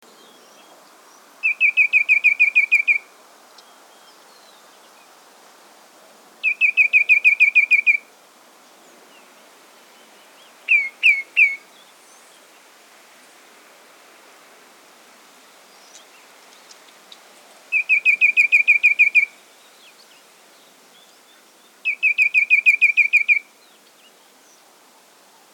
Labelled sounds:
Ashy Tit (Melaniparus cinerascens)
- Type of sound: song
- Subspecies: cinerascens
- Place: Benfontijn Gamereserve, Lejweleputswa, Free State, South Africa
- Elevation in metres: 1200
- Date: 2013-01-14